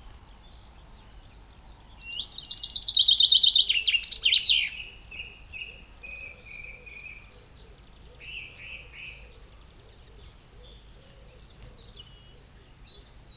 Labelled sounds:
Willow Warbler (Phylloscopus trochilus)